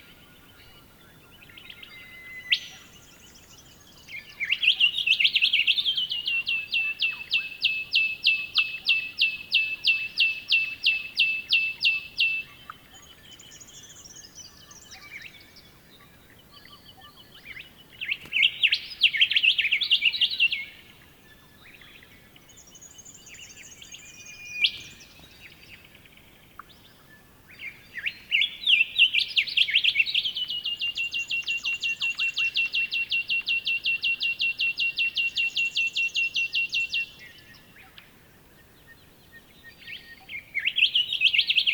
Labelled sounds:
Rufous Whistler (Pachycephala rufiventris)
- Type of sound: dawn song